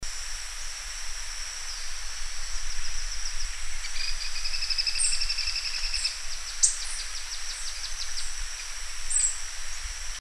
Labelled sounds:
Philippine Pygmy Woodpecker (Yungipicus maculatus)
- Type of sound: song
- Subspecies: fulvifasciatus
- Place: Near waterfall trail, Samar National Park, Eastern Visayas, Philippines
- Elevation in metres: 190
- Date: 2020-02-26 11:44